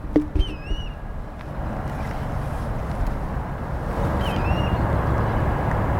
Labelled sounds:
Grey Plover (Pluvialis squatarola)
- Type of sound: call
- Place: Point Pleasant Beach, Ocean County, New Jersey, United States
- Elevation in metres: 0
- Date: 2020-11-06 09:00